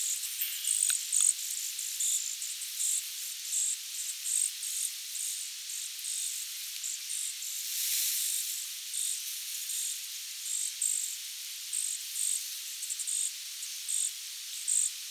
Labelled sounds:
Dark-eyed Junco (Junco hyemalis)
- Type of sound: begging call
- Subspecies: caniceps
- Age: juvenile
- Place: La Poudre Pass, Grand County, Colorado, United States
- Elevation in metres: 3100
- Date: 2017-07-22 06:40
- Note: Recording amplified and filtered